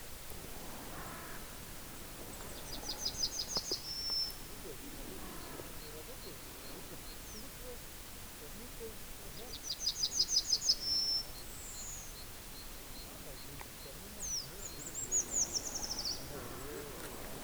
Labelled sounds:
Yellowhammer (Emberiza citrinella)